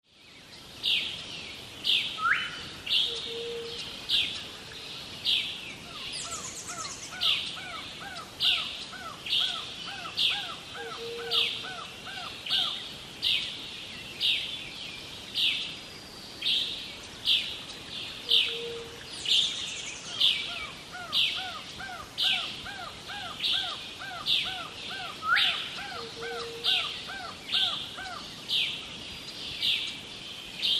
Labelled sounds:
Pale-browed Tinamou (Crypturellus transfasciatus)
- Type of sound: song
- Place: Reserva Natural La Ceiba (Zapotillo - Loja) El Oro de Pilares, Ecuador
- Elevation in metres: 380
- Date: 2015-04-19 08:30